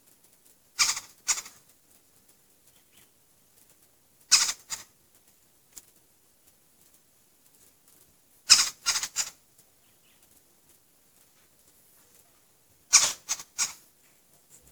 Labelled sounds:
Yucatan Woodpecker (Melanerpes pygmaeus)
- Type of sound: song
- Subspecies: tysoni
- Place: El Bight, Guanaja, Bay Islands, Honduras
- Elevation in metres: 30
- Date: 2015-02-04 09:00
- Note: Observed and recorded while feeding on a wild Papaya